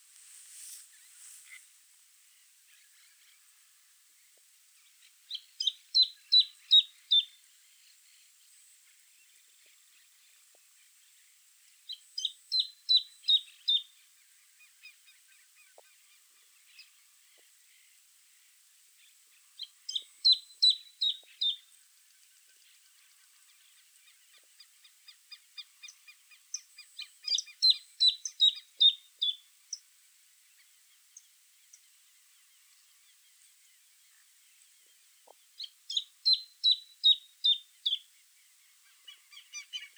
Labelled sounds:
Freckle-breasted Thornbird (Phacellodomus striaticollis)
- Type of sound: song